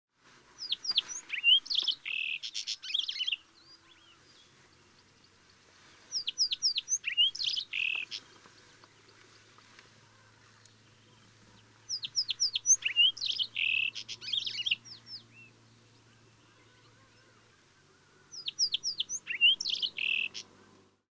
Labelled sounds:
White-throated Canary (Crithagra albogularis)
- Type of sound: song
- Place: Karoopoort, R355, Western Cape, South Africa
- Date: 2017-09-18 08:00